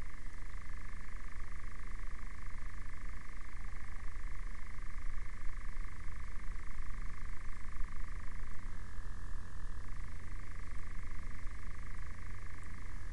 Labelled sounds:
European Nightjar (Caprimulgus europaeus)
- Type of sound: song